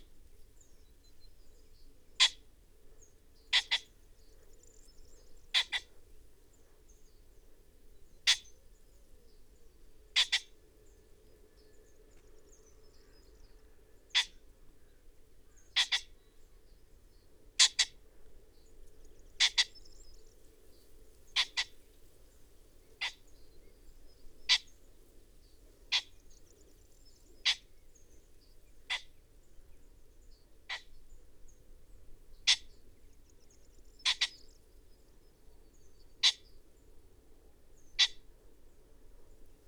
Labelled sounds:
Common Pheasant (Phasianus colchicus)